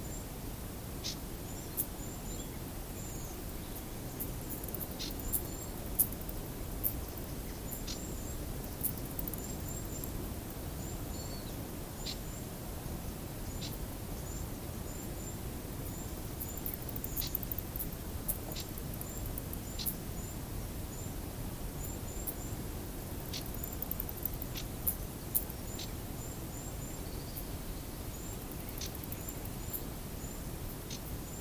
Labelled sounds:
Eurasian Reed Warbler (Acrocephalus scirpaceus)
- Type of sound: call